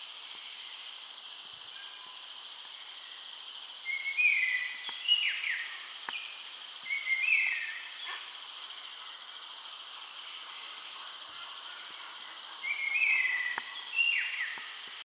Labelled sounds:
Orange Ground Thrush (Geokichla gurneyi)
- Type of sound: song